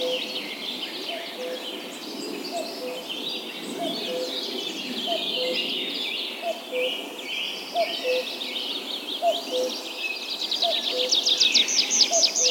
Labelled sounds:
Tree Pipit (Anthus trivialis)
- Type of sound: song